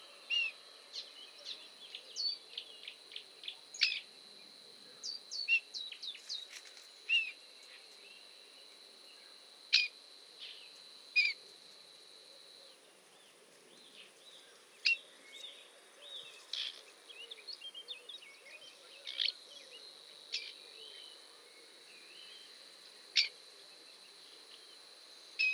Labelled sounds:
Eurasian Reed Warbler (Acrocephalus scirpaceus)
- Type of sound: "trett" call, call, flight call, various calls
- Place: Forêt Domaniale de Rambouillet (near Gambaiseuil), Yvelines, Île-de-France, France
- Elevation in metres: 170
- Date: 2020-06-26 21:30